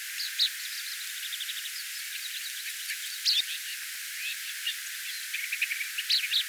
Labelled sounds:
Richard's Pipit (Anthus richardi)
- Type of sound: call
- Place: Baikal Ringing Station, Tankhoy, Irkutsk, Russian Federation
- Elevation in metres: 440
- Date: 2018-06-08 08:11